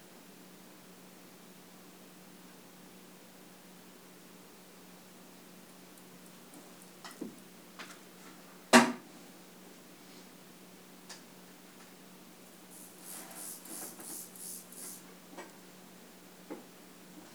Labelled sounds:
Chorthippus mollis
- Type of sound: calling song